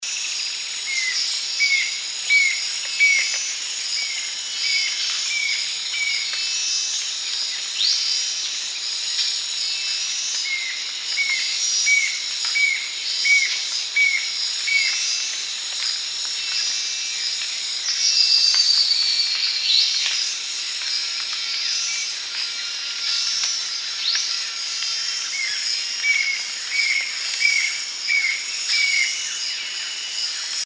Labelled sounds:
Sclater's Antwren (Myrmotherula sclateri)
- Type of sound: song
- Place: Cristalino Jungle Lodge, MT, Brazil
- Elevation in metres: 260
- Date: 2000-09-16 11:45